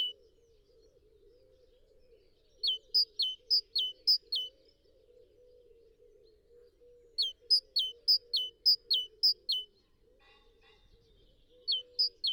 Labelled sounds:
Great Tit (Parus major)
- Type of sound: song